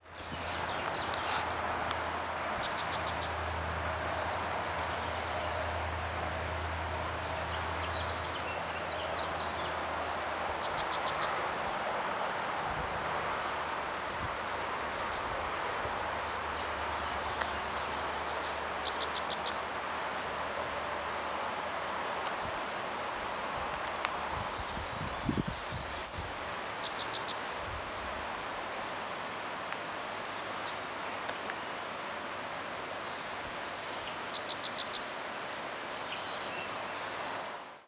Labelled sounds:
Broad-tailed Hummingbird (Selasphorus platycercus)
- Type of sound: call, wing whirl
- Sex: female, male
- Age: adult
- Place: Old St Vrain Rd, Boulder Cty, CO, United States
- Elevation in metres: 1700
- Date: 2021-05-14 9:53
- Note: Female building a nest on a Ponderosa Pine horizontal branch about 20 feet up while male was performing breeding display